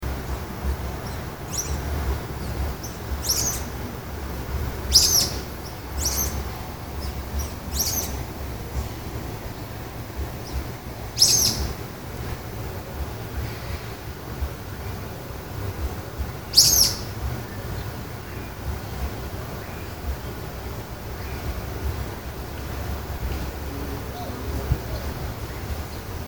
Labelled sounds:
Sulphur-bellied Flycatcher (Myiodynastes luteiventris)
- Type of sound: call
- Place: UES Campus central, San Salvador, San Salvador, El Salvador
- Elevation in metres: 700
- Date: 2017-07-20 15:40